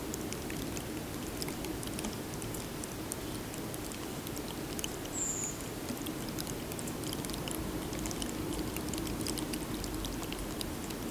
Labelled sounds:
Redwing (Turdus iliacus)
- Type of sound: call, flight call, nocturnal flight call
- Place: Filey, North Yorkshire, England, United Kingdom
- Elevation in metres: 50
- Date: 2024-02-29 01:41